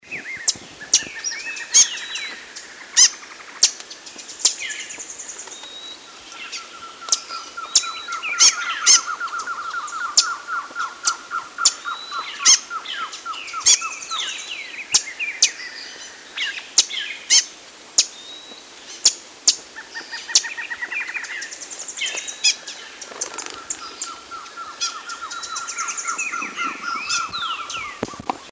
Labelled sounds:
Guira Tanager (Hemithraupis guira)
- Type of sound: call
- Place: Lençois, Bahia. Road to Remanso, Brazil
- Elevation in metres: 480
- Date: 1997-07-19 08:02
- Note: humid forest - bird was collecting nest material from low (1 m) bush